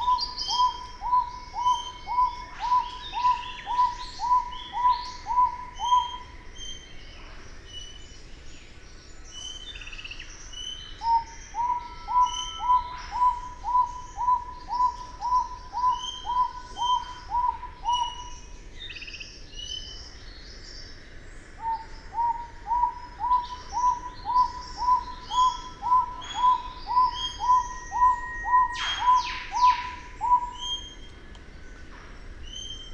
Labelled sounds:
Wonga Pigeon (Leucosarcia melanoleuca)
- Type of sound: song